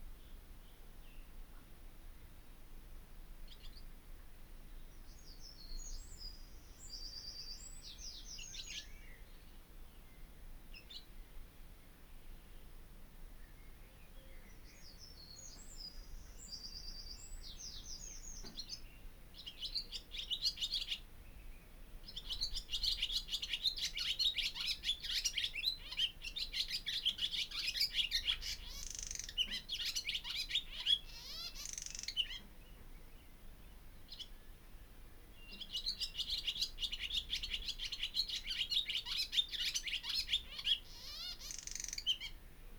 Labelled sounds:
Barn Swallow (Hirundo rustica)
- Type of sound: song